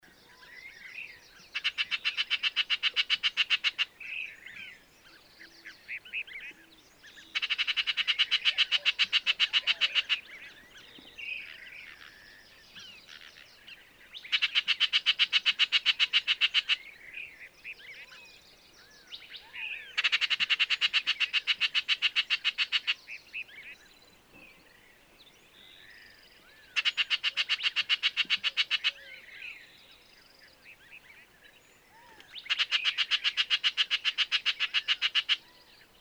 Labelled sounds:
Bullock's Oriole (Icterus bullockii)
- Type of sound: call, dawn song
- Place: Portal, Arizona, United States
- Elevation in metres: 1400
- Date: 2015-05-23 04:49
- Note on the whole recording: adult male starting with dawn rattling, eventually adding some complex dawn song, e.g., after 5:00, but mostly rattles and rather boring; out in short mesquites; moved twice during this recording and moved again at end; one of two individuals recorded regularly this summer (Individual No 1, 1st recording)